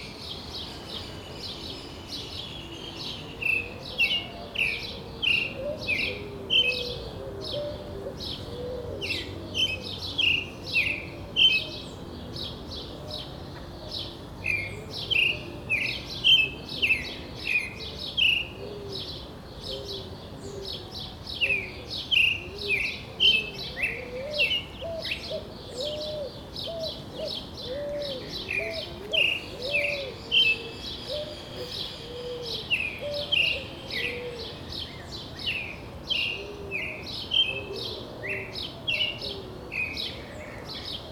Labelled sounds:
Creamy-bellied Thrush (Turdus amaurochalinus)
- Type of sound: song